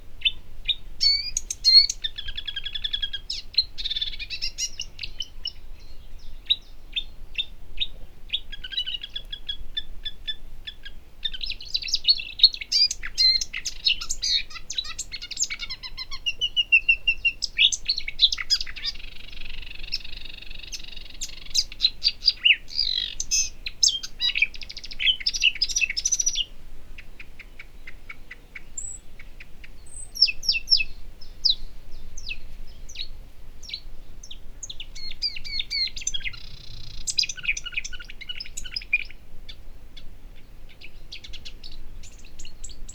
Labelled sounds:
Marsh Warbler (Acrocephalus palustris)
- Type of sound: song
- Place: Brandenburg (near Havelsee), Brandenburg, Germany
- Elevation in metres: 30
- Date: 2017-06-21 13:00